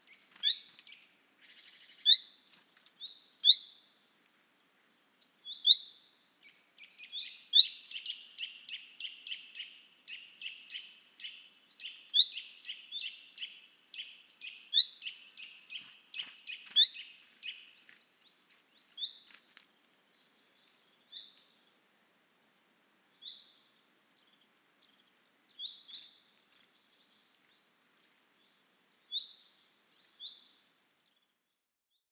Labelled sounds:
Great Tit (Parus major)
- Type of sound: song